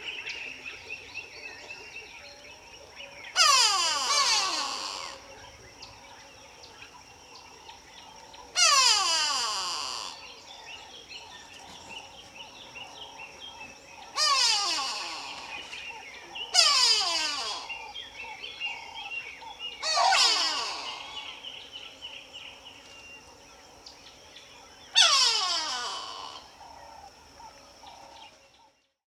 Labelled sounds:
Grey Go-away-bird (Crinifer concolor)
- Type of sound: call